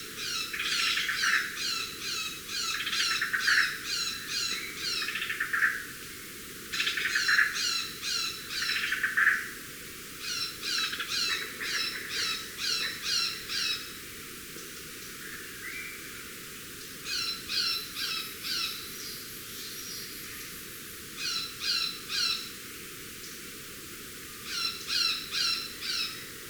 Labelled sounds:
Shelley's Greenbul (Arizelocichla masukuensis)
- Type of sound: call
- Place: Suni camp, Chita Forest, southern Udzungwa Scarp, Tanzania
- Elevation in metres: 1502
- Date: 2019-07-10 18:33